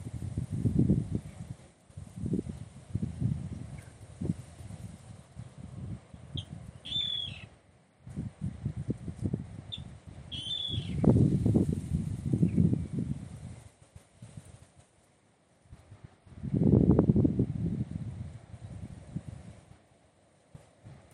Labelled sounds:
Water Rail (Rallus aquaticus)